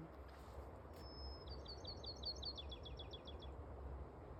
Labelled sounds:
Bachman's Sparrow (Peucaea aestivalis)
- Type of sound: song
- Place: Archbold Biological Station, Highlands County, Florida, United States
- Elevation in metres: 40
- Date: 2022-03-21